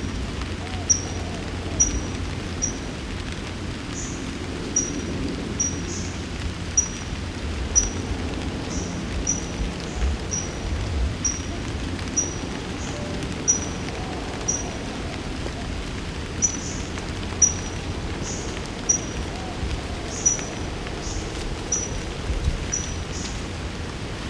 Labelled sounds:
Pale-legged Leaf Warbler (Phylloscopus tenellipes)
- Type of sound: call